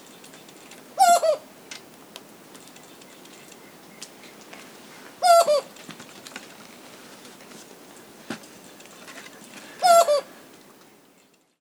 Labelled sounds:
Jocotoco Antpitta (Grallaria ridgelyi)
- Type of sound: song